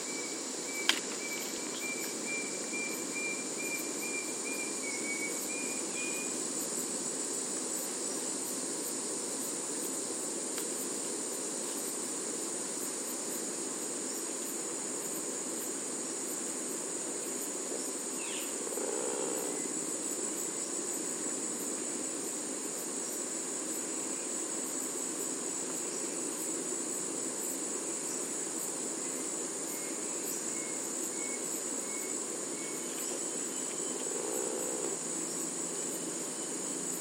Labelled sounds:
Carunculated Fruit Dove (Ptilinopus granulifrons)
- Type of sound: call